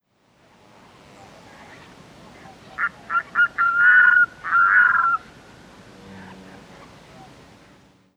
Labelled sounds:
Red-throated Loon (Gavia stellata)
- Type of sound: flight call
- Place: Koguva, Muhu, Saare maakond, Estonia
- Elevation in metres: 0
- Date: 2020-10-11 19:00